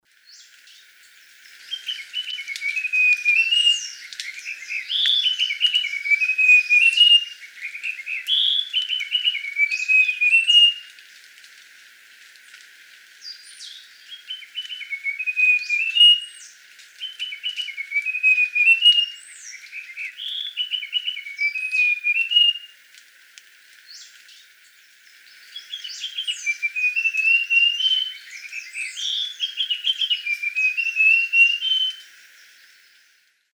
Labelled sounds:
Russet-crowned Warbler (Myiothlypis coronata)
- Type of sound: duet
- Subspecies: castaneiceps
- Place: Azuay: Cajas NP (low), Ecuador
- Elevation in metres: 3100